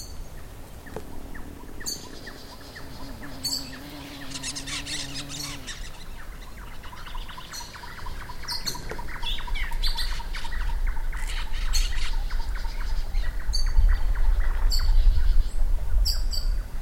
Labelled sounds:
Bicolored Wren (Campylorhynchus griseus)
- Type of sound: flight call, song
- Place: Aparta Hotel el Oasis, Taganga, Santa Marta, Magdalena, Colombia
- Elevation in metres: 70
- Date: 2017-01-05 08:00
- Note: One pair duetting on forest edge of dry forest undergrown. Recording distance was 5 meters